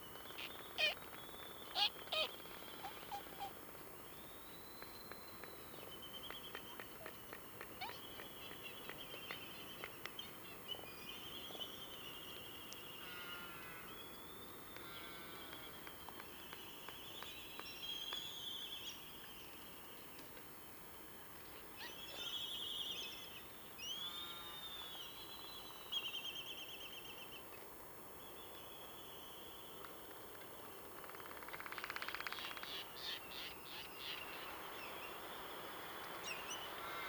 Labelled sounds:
Laysan Albatross (Phoebastria immutabilis)
- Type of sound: call